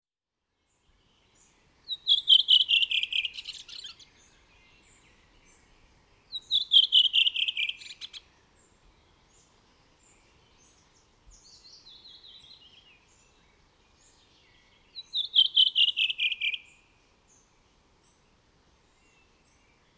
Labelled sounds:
Redwing (Turdus iliacus)
- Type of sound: song
- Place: Ilomantsi, Joensuu, North Karelia, Finland
- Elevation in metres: 160
- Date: 2009-05-30 06:00